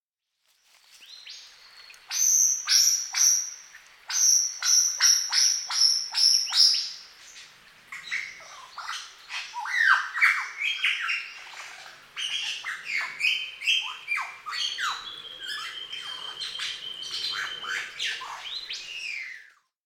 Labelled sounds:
Superb Lyrebird (Menura novaehollandiae)
- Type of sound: alarm call
- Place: Budderoo, New South Wales, Australia
- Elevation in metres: 140
- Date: 2013-07-16 12:30